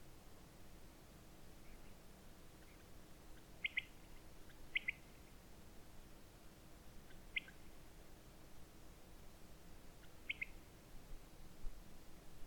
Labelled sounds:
Common Quail (Coturnix coturnix)
- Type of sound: nocturnal flight call
- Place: Gorredijk, Opsterland, Friesland, Netherlands
- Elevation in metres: 0
- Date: 2022-06-14 03:30